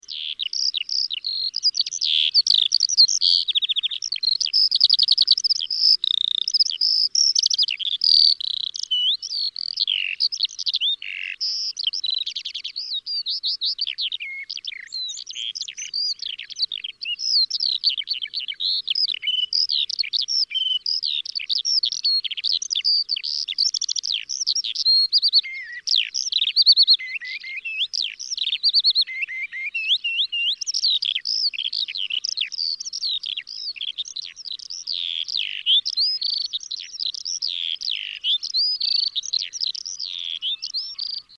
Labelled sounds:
Eurasian Skylark (Alauda arvensis)
- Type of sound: song
- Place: Kråks skjutfält, Karlsborg, Västergötland, Sweden
- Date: 2006-04-23